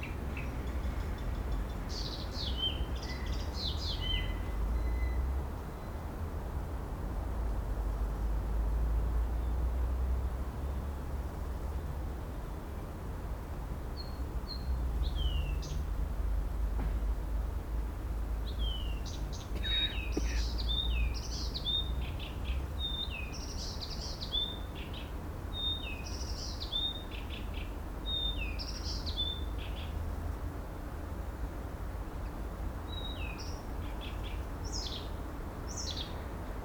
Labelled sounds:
Blyth's Reed Warbler (Acrocephalus dumetorum)
- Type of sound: song